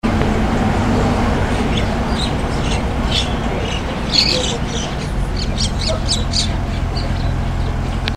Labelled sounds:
Bank Myna (Acridotheres ginginianus)
- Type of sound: call
- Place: Delhi/Jaipur rd, Rajastan, India
- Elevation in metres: 200
- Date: 2011-03-07
- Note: Common around all the toll booths and roadside stops